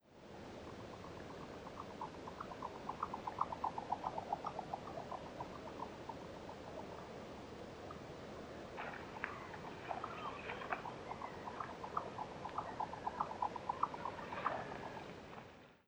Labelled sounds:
Jack Snipe (Lymnocryptes minimus)
- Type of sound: song
- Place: Fårskäret, Nordmaling Municipality, Västerbottens län, Sweden
- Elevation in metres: 0
- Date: 2021-04-25 05:00
- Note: Two tracks combined. Time interval between tracks 3 minutes